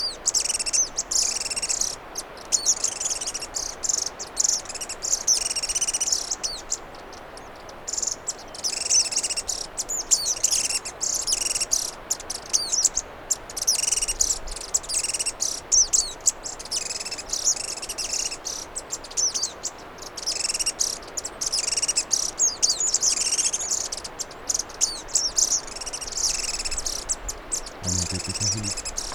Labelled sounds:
Agile Tit-Tyrant (Uromyias agilis)
- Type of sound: song
- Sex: male
- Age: adult
- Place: Roncesvalles, Tolima, Colombia
- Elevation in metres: 3500
- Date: 2009-04-14 06:00